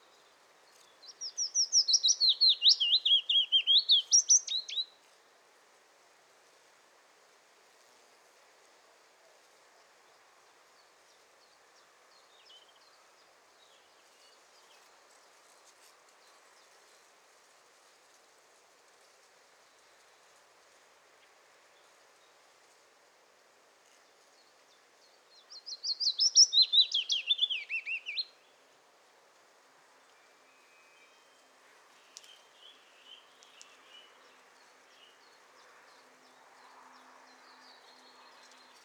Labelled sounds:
Willow Warbler (Phylloscopus trochilus)
- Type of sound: song
- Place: Grande-Rivière Château, Jura, Bourgogne-Franche-Comté, France
- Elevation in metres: 900
- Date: 2021-04-02 14:00